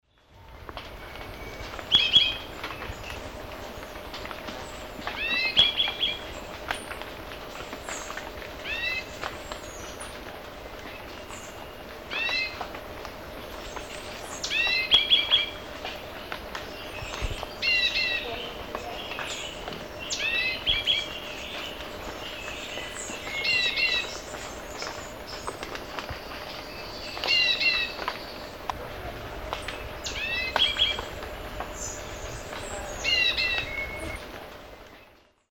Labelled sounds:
Orange-bellied Euphonia (Euphonia xanthogaster)
- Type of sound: call
- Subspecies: brevirostris
- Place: Napo: 'Cabañas San Isidro', 1-2 km SW Cosanga, Ecuador
- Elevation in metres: 2050